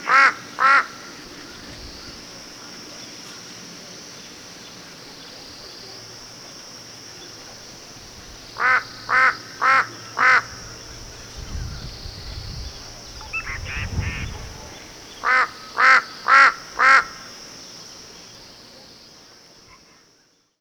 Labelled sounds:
Large-billed Crow (Corvus macrorhynchos)
- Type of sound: call